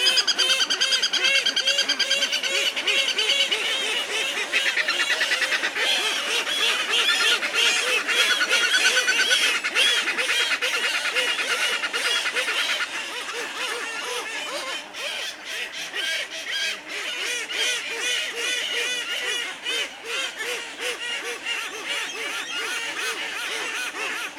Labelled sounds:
Westland Petrel (Procellaria westlandica)